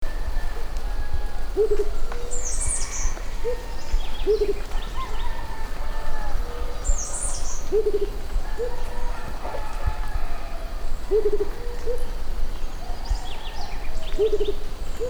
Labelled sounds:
Rufous Motmot (Baryphthengus martii)
- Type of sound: song
- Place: Mindo, San Miguel de los Bancos, Pichincha, Ecuador
- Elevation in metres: 1300
- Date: 2020-08-23 05:52